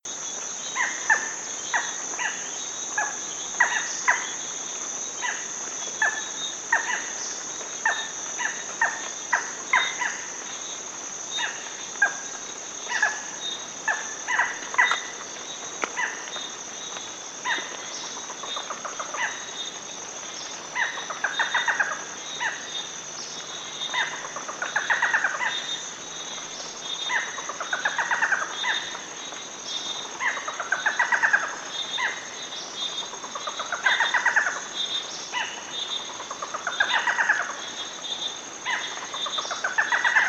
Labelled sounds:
Plumbeous Forest Falcon (Micrastur plumbeus)
- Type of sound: call, song
- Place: La Union Road, 6.5 km NW of Alto Tambo, Esmeraldas, Ecuador
- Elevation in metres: 680
- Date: 2012-09-05 17:10
- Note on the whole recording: After playback of its own call XC109686. Male and female calling from dense trees at the forest edge. Both birds sat rather low, just a few meters above ground